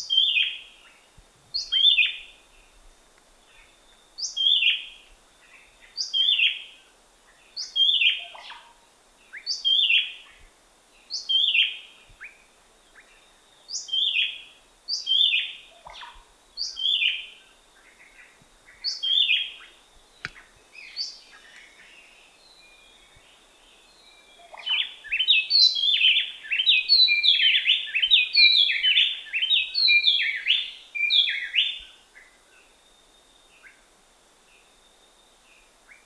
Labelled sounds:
Grey-breasted Wood Wren (Henicorhina leucophrys)
- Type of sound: song